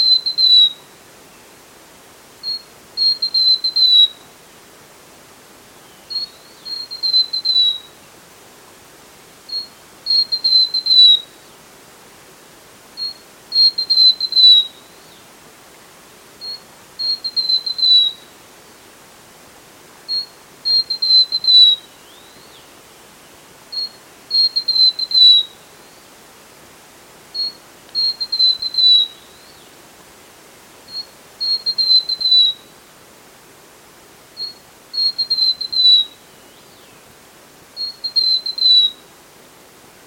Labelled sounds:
Friendly Bush Warbler (Locustella accentor)
- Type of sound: song